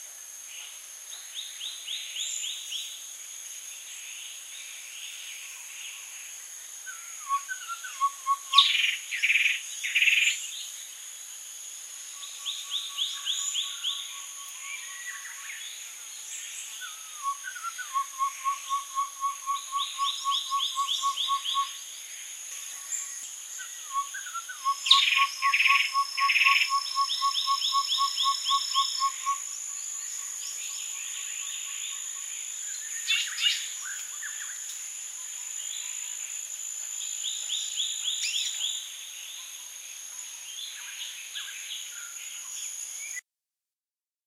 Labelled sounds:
Black-throated Babbler (Stachyris nigricollis)